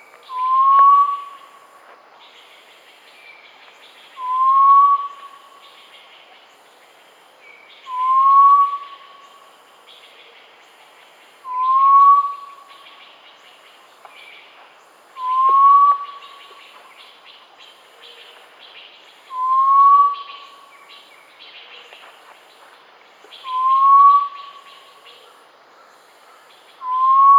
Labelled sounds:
Hill Partridge (Arborophila torqueola)
- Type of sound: song